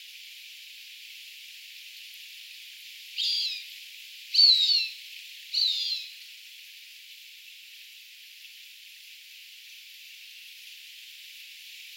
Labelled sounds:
Cooper's Hawk (Accipiter cooperii)
- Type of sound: call